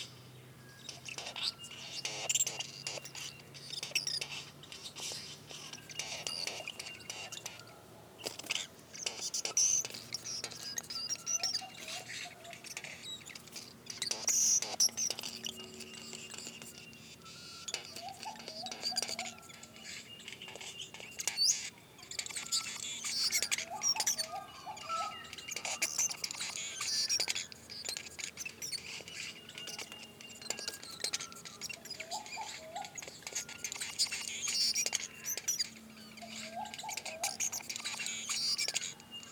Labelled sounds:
Regent Bowerbird (Sericulus chrysocephalus)